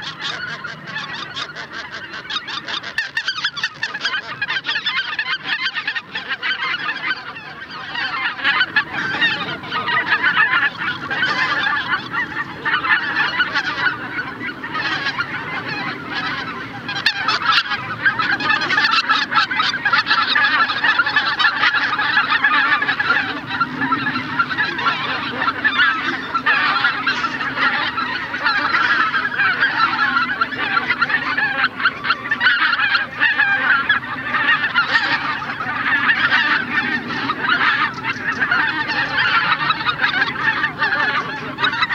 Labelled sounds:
Greater White-fronted Goose (Anser albifrons)
- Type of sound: flight call